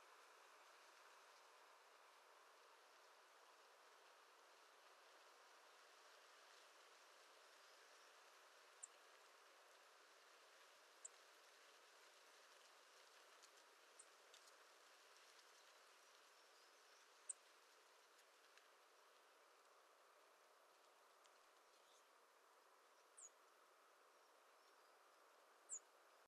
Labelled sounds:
Cirl Bunting (Emberiza cirlus)